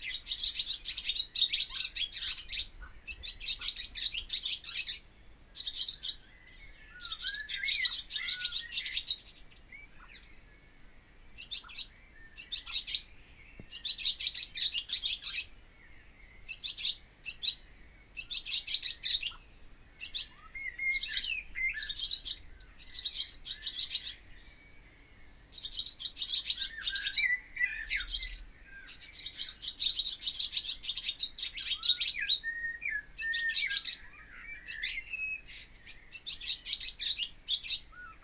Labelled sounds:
Barn Swallow (Hirundo rustica)
- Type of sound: song